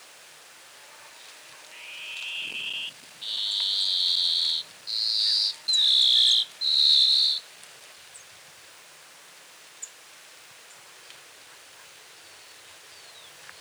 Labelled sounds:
Plain-colored Seedeater (Catamenia inornata)
- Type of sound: song
- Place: Via Nevado del Ruiz, Manizales, Caldas, Colombia
- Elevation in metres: 3550
- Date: 2022-08-07 16:10
- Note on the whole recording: DCB 855-12